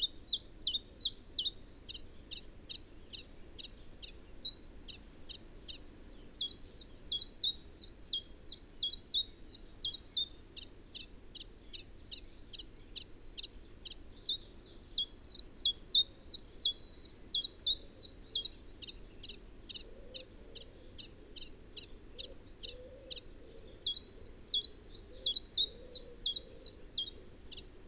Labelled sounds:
Common Chiffchaff (Phylloscopus collybita)
- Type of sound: song